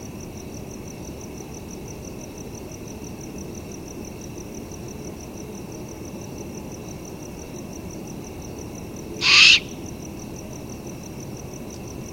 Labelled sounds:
Great Horned Owl (Bubo virginianus)
- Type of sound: begging call